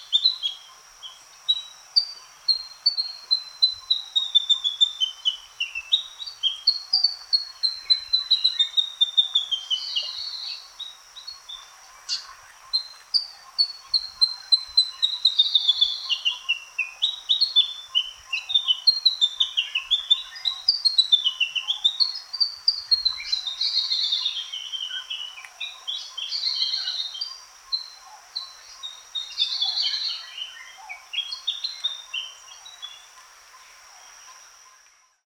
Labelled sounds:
Olive Sunbird (Cyanomitra olivacea)
- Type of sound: song